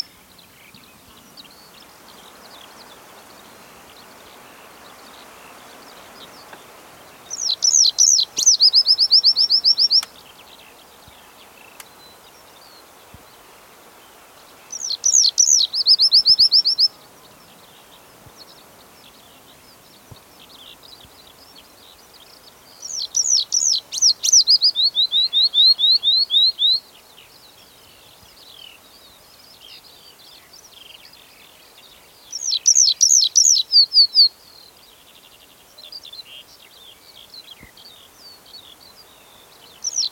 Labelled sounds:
Tree Pipit (Anthus trivialis)
- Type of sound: song